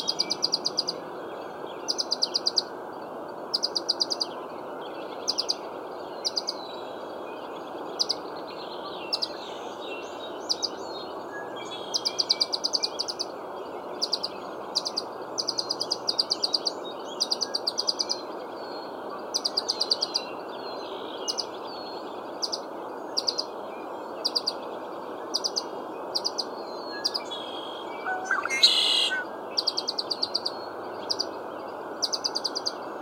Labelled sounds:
Red-winged Blackbird (Agelaius phoeniceus)